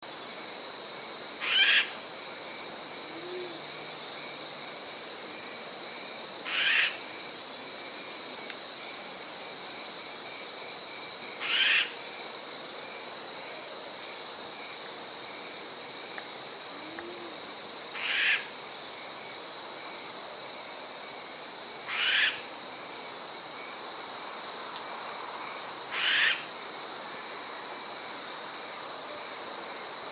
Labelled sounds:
Striped Owl (Asio clamator)
- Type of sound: call, chamados rascantes
- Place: Campo Mourão, estado do Paraná., Brazil
- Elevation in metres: 500
- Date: 2018-06-02 20:00
- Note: Outro indivíduo da espécie vocaliza diferente ao fundo